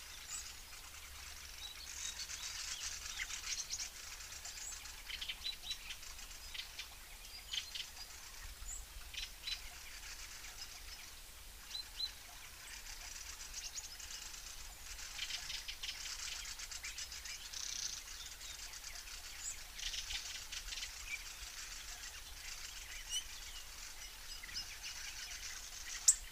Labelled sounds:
Mistle Thrush (Turdus viscivorus)